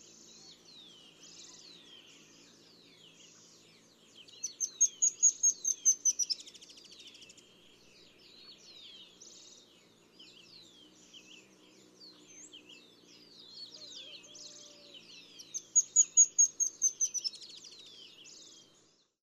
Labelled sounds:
Ash-browed Spinetail (Cranioleuca curtata)
- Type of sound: song